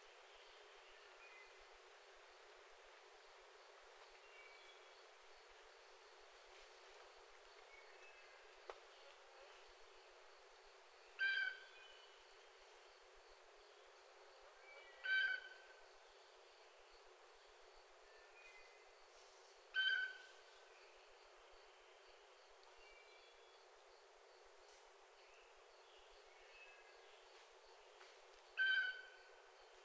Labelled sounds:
Blue Jay (Cyanocitta cristata)
- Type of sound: call